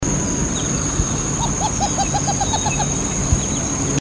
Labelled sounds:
Wattled Jacana (Jacana jacana)
- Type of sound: song
- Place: Esmeraldas: Cerro Mutile, San Mateo 16 m, Ecuador
- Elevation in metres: 16
- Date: 2019-04-11 17:36